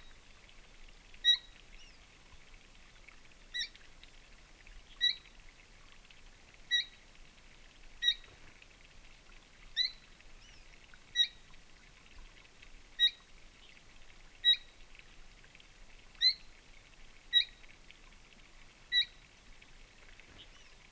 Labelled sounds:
Mouse-colored Tapaculo (Scytalopus speluncae)
- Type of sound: call